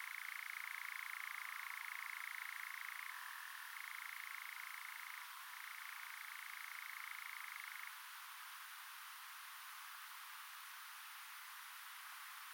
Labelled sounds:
European Nightjar (Caprimulgus europaeus)
- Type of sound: song